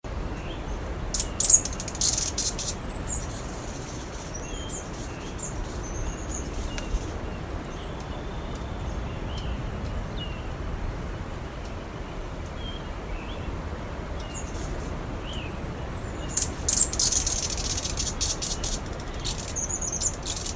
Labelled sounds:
Green-backed Firecrown (Sephanoides sephaniodes)
- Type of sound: song
- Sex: male
- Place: Ancud, Chiloe, X Región, Chile
- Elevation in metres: 40
- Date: 2017-01-02 08:30
- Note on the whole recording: About 10ft away in a dense shrub. Amplified with Audacity